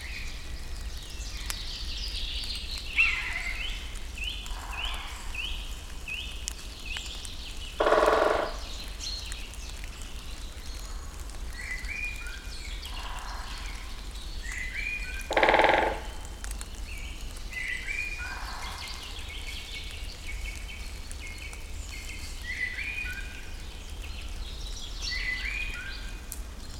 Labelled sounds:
Great Spotted Woodpecker (Dendrocopos major)